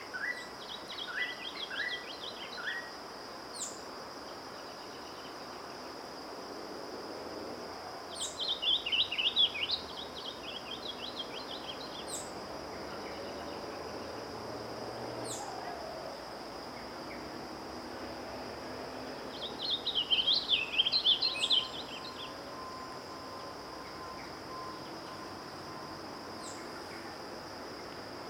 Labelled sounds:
Masked Yellowthroat (Geothlypis aequinoctialis)
- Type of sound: song